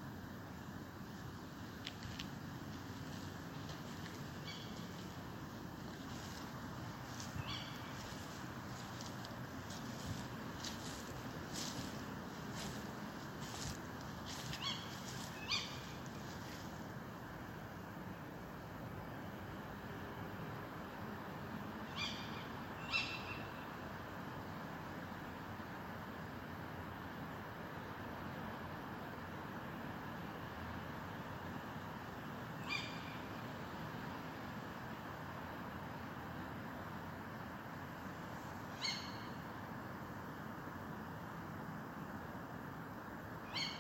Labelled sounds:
Tawny Owl (Strix aluco)
- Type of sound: call